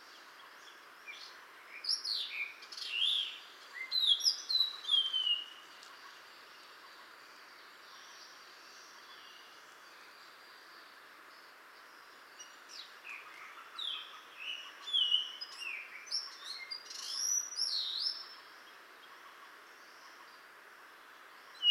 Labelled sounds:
Spot-throat (Modulatrix stictigula)
- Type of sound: song